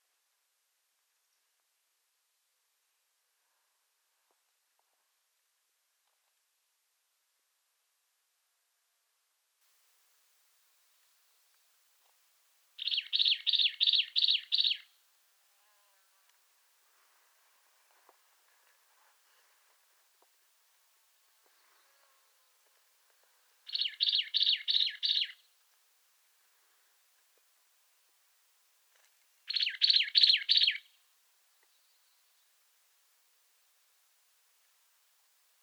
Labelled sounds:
Juniper Titmouse (Baeolophus ridgwayi)